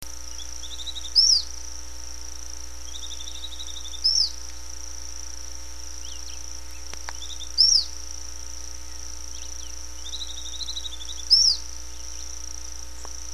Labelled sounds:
Southern Scrub Flycatcher (Sublegatus modestus)
- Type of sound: song
- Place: Praia do Gamela, Sirinhaém, Pernambuco, Brazil
- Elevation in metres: 0
- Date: 2009-09-27 6:30
- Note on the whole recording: After playback, edge of mangroove